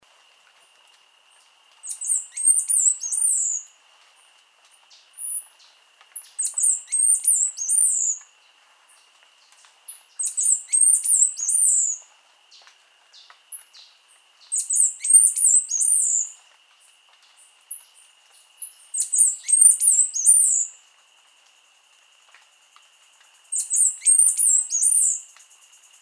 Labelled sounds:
Chestnut-capped Brushfinch (Arremon brunneinucha)
- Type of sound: song
- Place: ECOAN Lodge, Abra Patricia, San Martin, Peru
- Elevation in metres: 2200
- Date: 2014-08-05 18:00